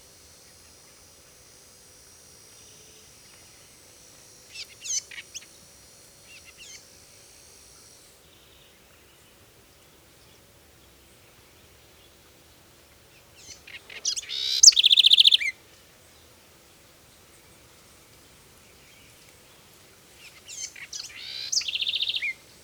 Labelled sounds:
House Wren (Troglodytes aedon)